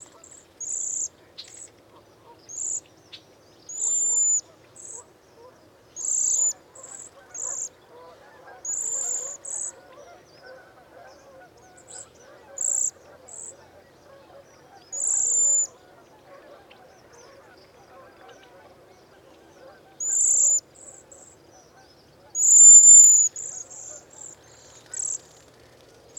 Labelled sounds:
Cedar Waxwing (Bombycilla cedrorum)
- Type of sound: call
- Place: Okanagan-Similkameen, British Columbia, Canada
- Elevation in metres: 280
- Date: 2000-07-31 06:00
- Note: calls before taking flight